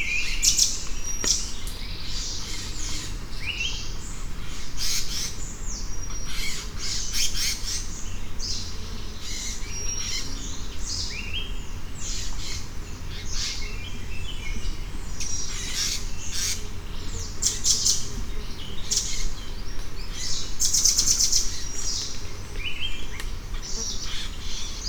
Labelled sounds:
Velvet-fronted Nuthatch (Sitta frontalis)
- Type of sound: call